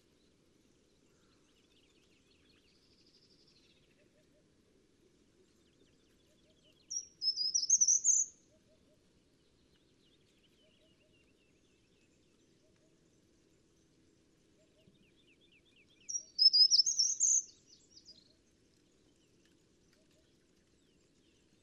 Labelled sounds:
Short-toed Treecreeper (Certhia brachydactyla)
- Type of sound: song